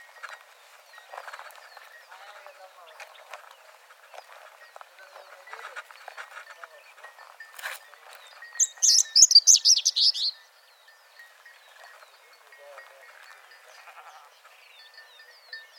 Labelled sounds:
Foxy Lark (Calendulauda alopex)
- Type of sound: song